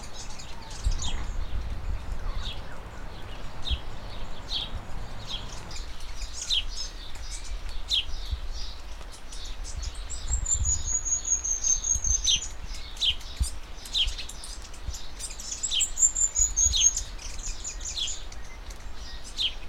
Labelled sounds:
New Zealand Fantail (Rhipidura fuliginosa)